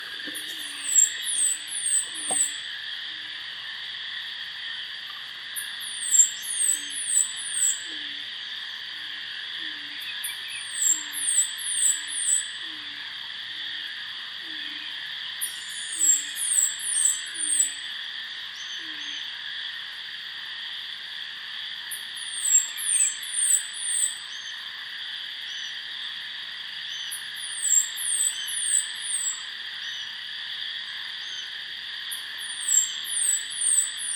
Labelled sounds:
Pectoral Sparrow (Arremon taciturnus)
- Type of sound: song
- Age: adult
- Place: Taquaral de Goiás, Taquaral de Goiás, Goiás, Brazil
- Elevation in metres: 750
- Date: 2022-11-15 5:39
- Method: in the hand